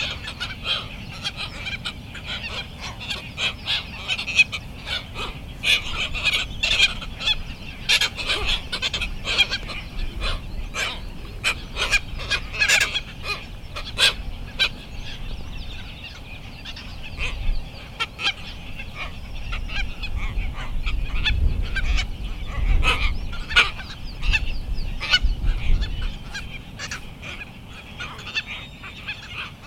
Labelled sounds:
Red-tailed Tropicbird (Phaethon rubricauda)